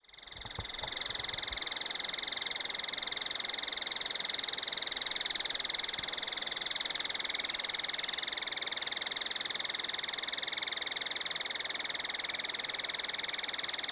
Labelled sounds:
Trilling Tapaculo (Scytalopus parvirostris)
- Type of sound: song
- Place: Apaya, Satipo Province, Junin, Peru
- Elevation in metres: 2600
- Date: 2018-03-08 07:30